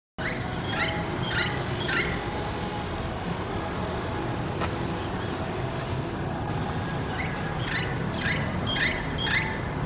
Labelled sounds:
Red-lored Amazon (Amazona autumnalis)
- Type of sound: call
- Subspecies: salvini
- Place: Kr 56 entre Cl 3 y 1B (near Cali), Cali, Valle del Cauca, Colombia
- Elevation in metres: 1000
- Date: 2020-08-20 09:30